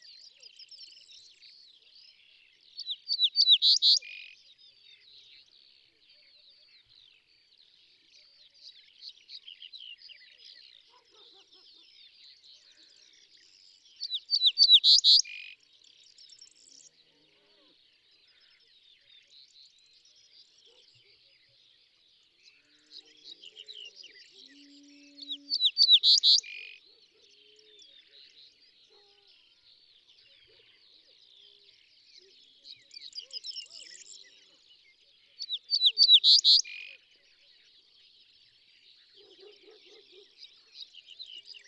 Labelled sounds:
Ortolan Bunting (Emberiza hortulana)
- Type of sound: song